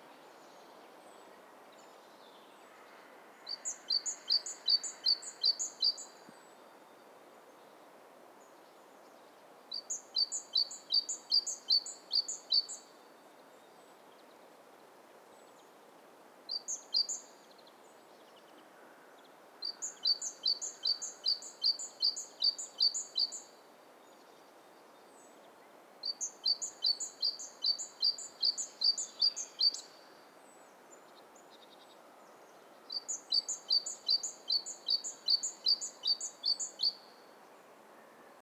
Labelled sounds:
Great Tit (Parus major)
- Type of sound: song